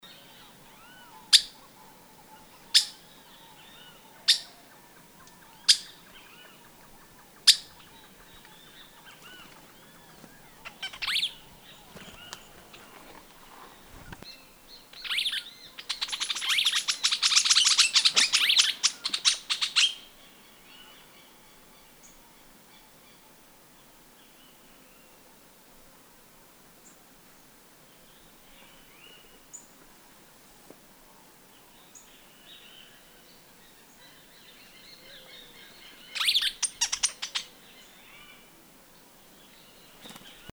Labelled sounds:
Streaked Flycatcher (Myiodynastes maculatus)
- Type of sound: chamado
- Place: Fazenda Logradouro, Quixada-CE, Ceará, Brazil
- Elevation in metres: 190
- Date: 2017-01-28 06:25
- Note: remarks:2 indivíduos adultos; habitat:Caatinga; recorder:Sony PCM-M10; microphone:Sennheiser ME-066; volume setting:5.; weather:Nublado